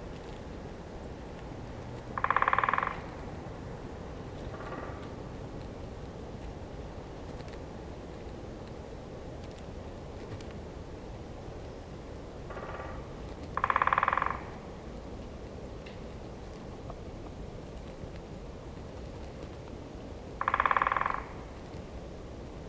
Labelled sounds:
Great Spotted Woodpecker (Dendrocopos major)
- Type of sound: drumming